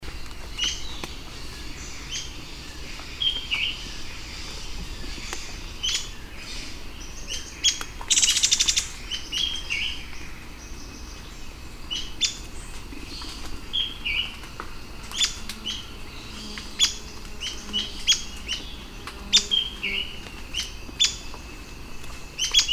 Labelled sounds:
Ferruginous Antbird (Drymophila ferruginea)
- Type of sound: call, song
- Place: Boa Nova wet forest, Bahia, Brazil
- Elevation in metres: 800
- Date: 2002-07-23 06:44
- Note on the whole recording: Humid forest - birds recorded in XC247578, now after playback